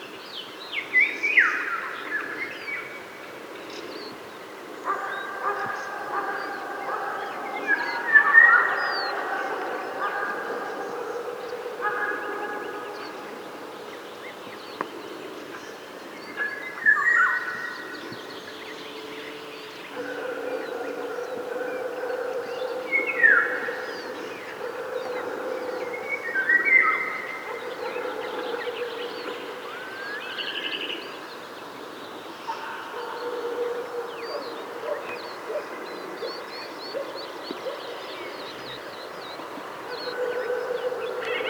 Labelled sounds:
Eurasian Golden Oriole (Oriolus oriolus)
- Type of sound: song